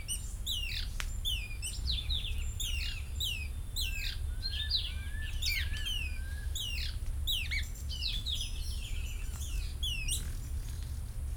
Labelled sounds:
Golden-collared Manakin (Manacus vitellinus)
- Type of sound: song